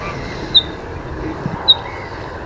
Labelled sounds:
Bluethroat (Luscinia svecica)
- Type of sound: call
- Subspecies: cyanecula
- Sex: male
- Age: adult
- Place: Haastrecht, Krimpenerwaard, Zuid-Holland, Netherlands
- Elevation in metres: 0
- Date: 2021-04-11 08:00
- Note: Same bird as XC638055